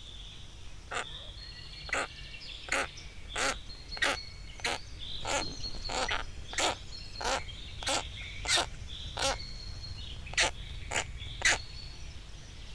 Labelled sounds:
Black Stork (Ciconia nigra)